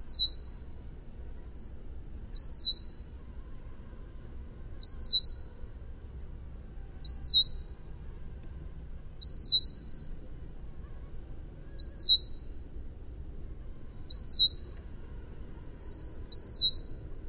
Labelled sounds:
Spot-tailed Nightjar (Hydropsalis maculicaudus)
- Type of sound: song